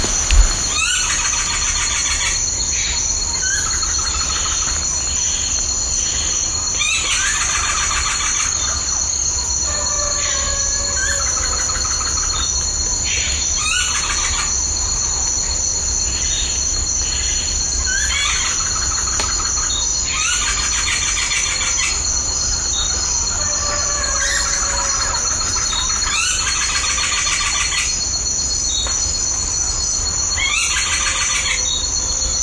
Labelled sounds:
Rufous-headed Woodpecker (Celeus spectabilis)
- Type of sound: song
- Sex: female, male
- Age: adult
- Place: Piamonte, Cauca, Colombia
- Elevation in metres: 290
- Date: 2020-01-04 06:44
- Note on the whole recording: Borde de bosque secundario, con guadua. Dos individuos vocalizando, supongo macho y hembra (solamente observado un macho). Audio amplificado y normalizado